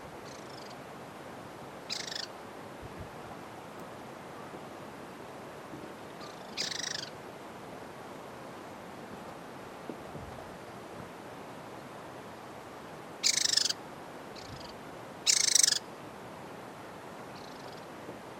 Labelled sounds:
Dusky Sunbird (Cinnyris fuscus)
- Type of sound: call
- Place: Grahamstown, Western District, Eastern Cape, South Africa
- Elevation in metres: 460
- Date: 2017-07-22 10:00
- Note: Two or more birds heard making the single note contact call while feeding on aloe nectar at Aloe Ferox in a very dry area. These birds are not common in this particular part of the district